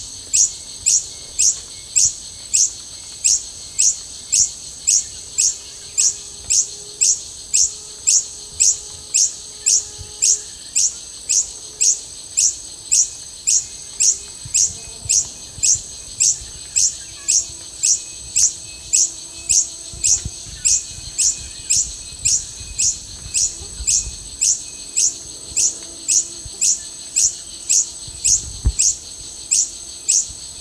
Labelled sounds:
Long-billed Hermit (Phaethornis longirostris)
- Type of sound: song